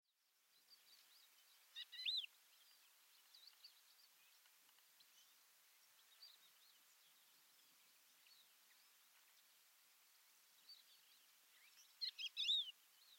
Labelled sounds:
Thekla's Lark (Galerida theklae)
- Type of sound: call, flight call, song
- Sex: male, uncertain
- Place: Cabranosa, Sagres, Vila do Bispo, Faro, Portugal
- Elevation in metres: 60
- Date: 2021-10-24 08:30